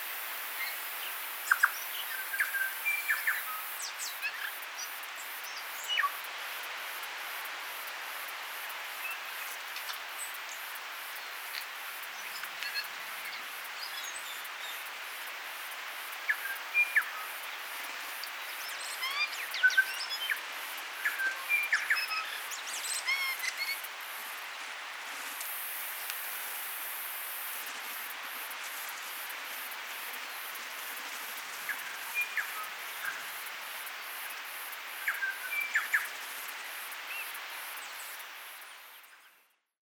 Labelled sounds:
New Zealand Bellbird (Anthornis melanura)